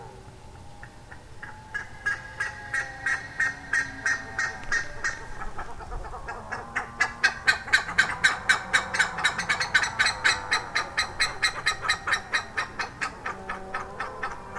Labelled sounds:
Buff-necked Ibis (Theristicus caudatus)
- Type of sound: dawn song
- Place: Fazenda San Francisco, Miranda, Mato Grosso do Sul, Brazil
- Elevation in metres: 120
- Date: 2015-06-16 05:57